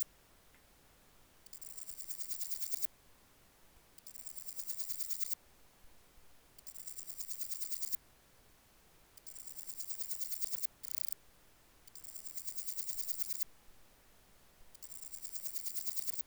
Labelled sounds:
Panaitoliko Greek Bush-cricket (Parnassiana panaetolikon)
- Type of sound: calling song
- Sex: male
- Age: adult
- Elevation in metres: 1600
- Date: 2011-08-13 20:10
- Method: studio recording
- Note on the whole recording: original filename: PAPN1105.wav, Tier in großem Drosophilaglas, Mikro darin